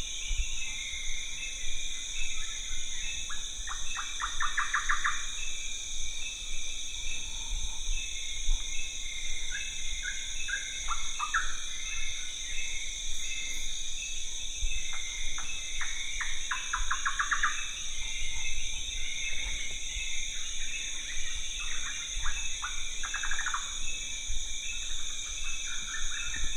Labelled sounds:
Western Nicator (Nicator chloris)
- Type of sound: call